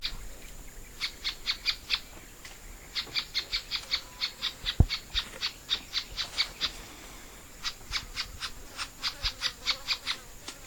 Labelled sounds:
Southern Brown-throated Weaver (Ploceus xanthopterus)
- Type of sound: call
- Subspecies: castaneigula
- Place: Shakawe, Ngamiland North, North West, Botswana
- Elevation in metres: 1000
- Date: 2009-10-30 16:20